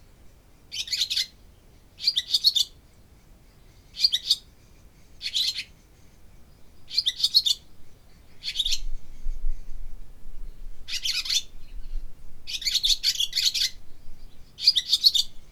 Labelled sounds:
Barn Swallow (Hirundo rustica)
- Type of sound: call